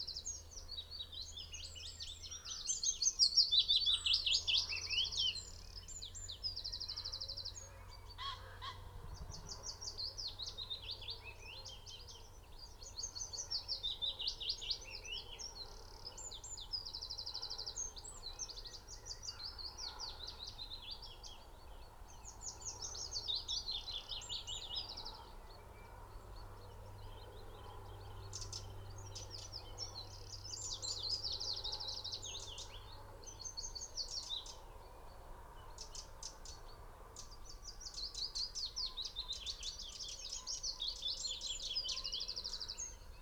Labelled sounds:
Willow Warbler (Phylloscopus trochilus)
- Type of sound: song